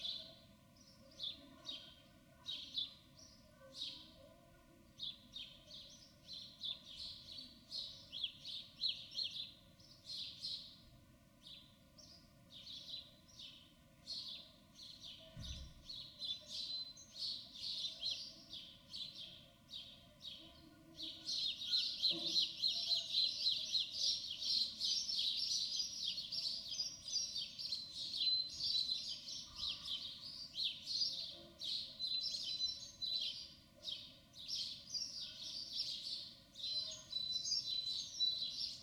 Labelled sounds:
House Sparrow (Passer domesticus)